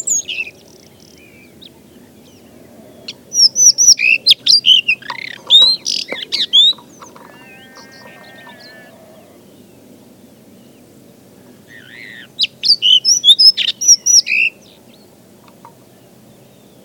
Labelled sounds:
Sabota Lark (Calendulauda sabota)
- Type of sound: song